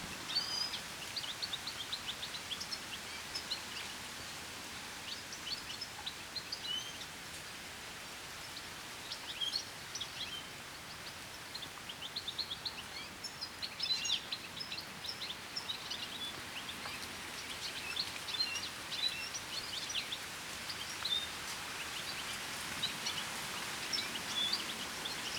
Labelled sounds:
European Goldfinch (Carduelis carduelis)
- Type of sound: call, song
- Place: Santiago (near Tavira), Tavira, Faro, Portugal
- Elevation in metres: 10
- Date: 2019-09-27 11:39